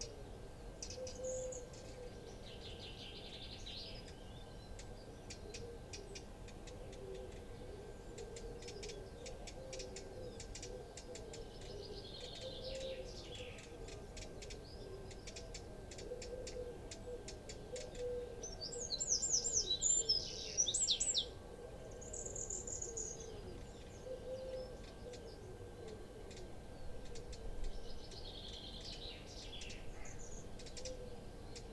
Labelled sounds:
Eurasian Wren (Troglodytes troglodytes)